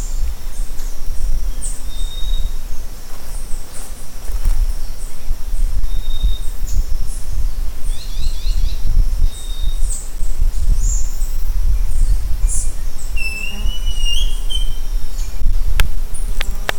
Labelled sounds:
Northern Schiffornis (Schiffornis veraepacis)
- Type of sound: song